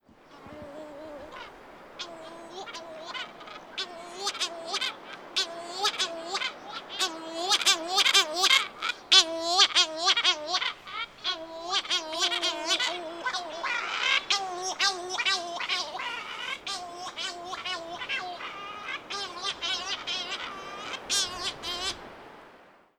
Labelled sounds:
Cory's Shearwater (Calonectris borealis)
- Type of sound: flight call
- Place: Punta de Garajau, Madeira, Portugal
- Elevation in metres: 80
- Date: 2016-04-30 21:55